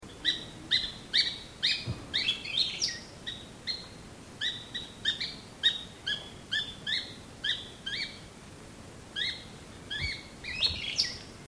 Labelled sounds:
Couch's Kingbird (Tyrannus couchii)
- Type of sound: song
- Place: Cañon del Sumidero, Chiapas, Mexico
- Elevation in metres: 1340
- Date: 2005-12-19 11:00
- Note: At about Km 19